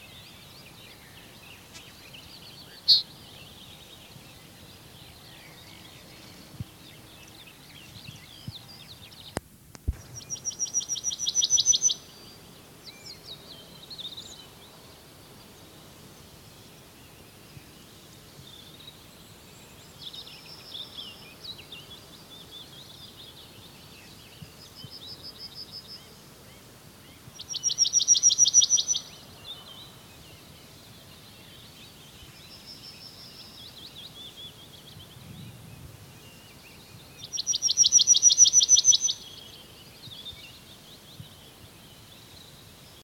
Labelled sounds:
Yellowhammer (Emberiza citrinella)